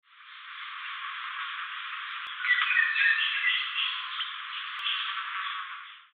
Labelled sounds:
Grey-chested Babbler (Kakamega poliothorax)
- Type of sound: song
- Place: Gwassi Hills, Kenya
- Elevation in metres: 2200
- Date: 2015-10-28 14:00
- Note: Splendid match for this species